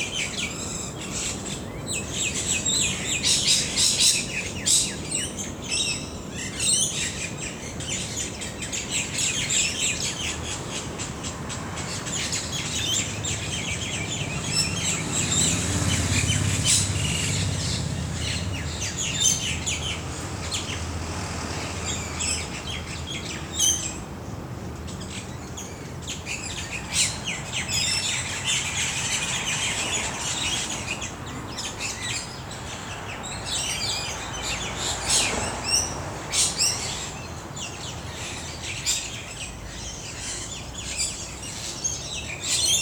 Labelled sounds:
Common Myna (Acridotheres tristis)